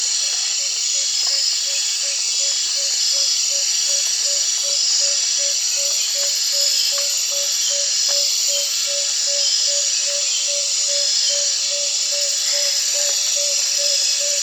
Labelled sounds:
Tawny-bellied Screech Owl (Megascops watsonii)
- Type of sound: song
- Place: Reserva Natural Palmarí, Rio Javarí, AM, Brazil
- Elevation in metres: 80
- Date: 2018-10-25 19:30